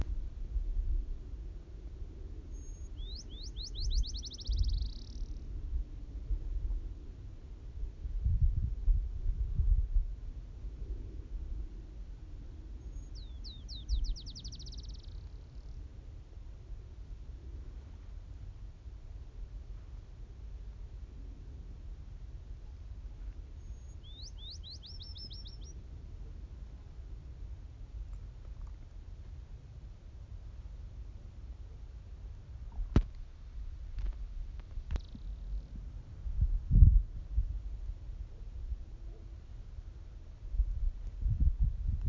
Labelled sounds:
Black-chinned Sparrow (Spizella atrogularis)
- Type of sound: song
- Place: California (near Novato), Marin County, California, United States
- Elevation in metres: 360
- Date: 2017-04-28 18:32
- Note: Rare bird for this location. Seen 0.2 miles from Pine Mountain Fire Road Trail Head. Single bird was skulking and calling in low chaparral habitat but would occasionally perch on an exposed branch and sing. Observed in chamise plant. Very small and long tailed sparrow with distinct black chin, orangish-pink bill, plain gray back with rust coloring on wings